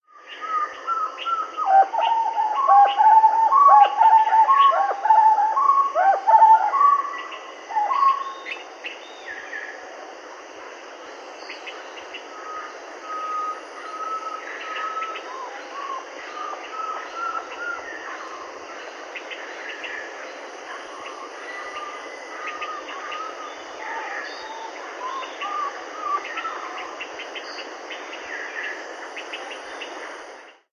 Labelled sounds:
Starred Wood Quail (Odontophorus stellatus)
- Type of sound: song
- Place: Manu Amazonia Lodge, Cuzco, Peru
- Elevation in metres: 200
- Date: 2009-07-22 06:30
- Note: ID certainty 100%. (Archiv. tape 543 side A track 8 seq. A)